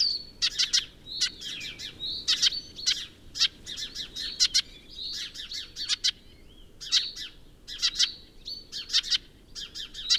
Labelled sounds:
Eurasian Tree Sparrow (Passer montanus)
- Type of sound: call